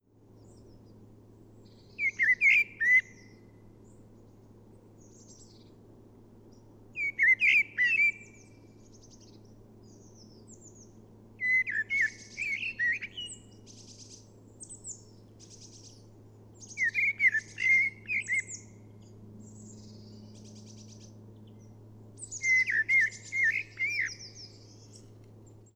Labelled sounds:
Common Blackbird (Turdus merula)
- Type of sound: song
- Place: Baggböle, Umeå, Västerbottens län, Sweden
- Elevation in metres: 10
- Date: 2018-04-04 07:00